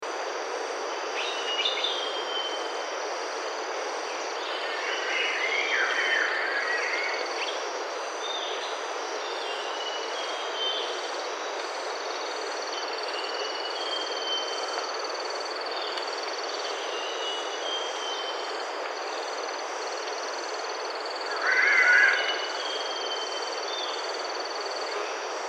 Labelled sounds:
Arfak Catbird (Ailuroedus arfakianus)
- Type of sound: song
- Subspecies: arfakianus
- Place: Arfak Mountains, near Mokwan Village, West Papua, Indonesia
- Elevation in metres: 1500
- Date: 2013-08-09 09:44